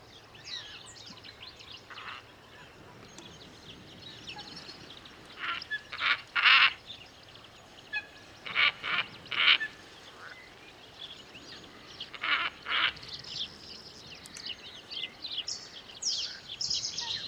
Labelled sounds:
Glossy Ibis (Plegadis falcinellus)
- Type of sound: song
- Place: Rogliano, Haute-Corse, Corse, France
- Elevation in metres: 0
- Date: 2023-05-03 09:00